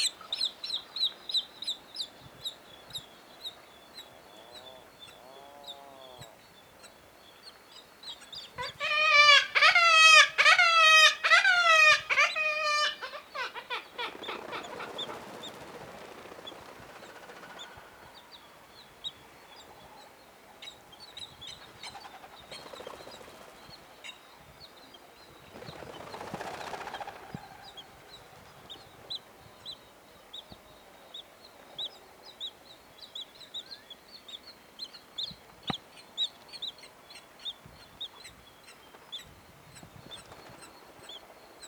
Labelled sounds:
Black-legged Kittiwake (Rissa tridactyla)